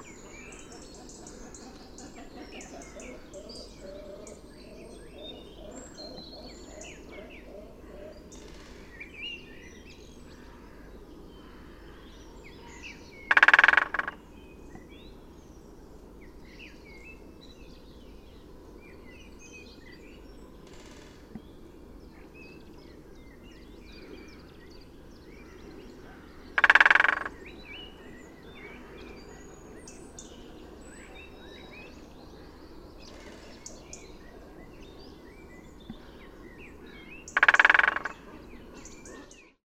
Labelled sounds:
Great Spotted Woodpecker (Dendrocopos major)
- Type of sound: drumming